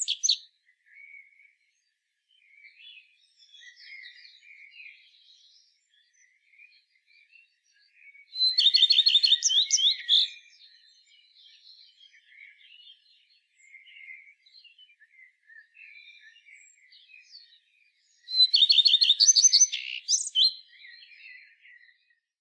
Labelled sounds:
Common Redstart (Phoenicurus phoenicurus)
- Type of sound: song